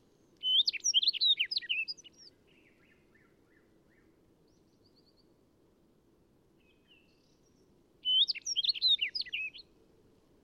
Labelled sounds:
Rustic Bunting (Emberiza rustica)
- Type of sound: song